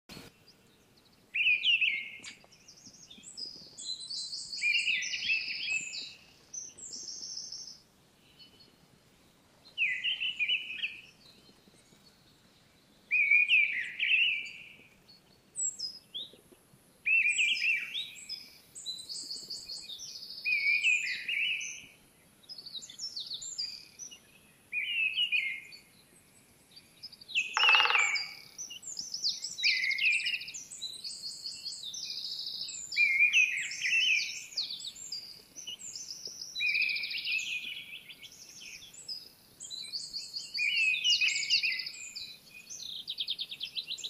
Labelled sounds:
Mistle Thrush (Turdus viscivorus)
- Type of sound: song
- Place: Oder-Spree (near Storkow (Mark)), Brandenburg, Germany
- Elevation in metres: 70
- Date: 2015-04-06 06:55